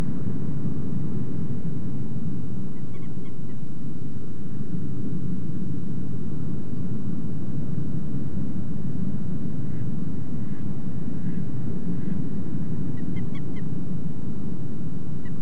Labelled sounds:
Common Moorhen (Gallinula chloropus)
- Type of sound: nocturnal flight call
- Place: Tacumshane, Wexford, County Wexford, Ireland
- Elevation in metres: 0
- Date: 2022-03-23 23:30